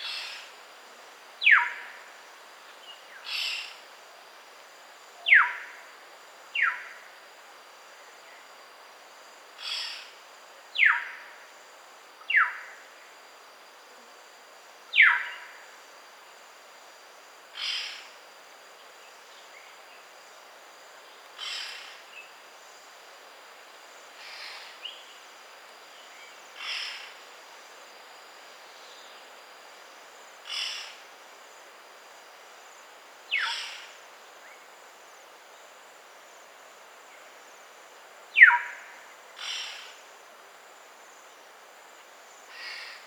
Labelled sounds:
Black-hooded Oriole (Oriolus xanthornus)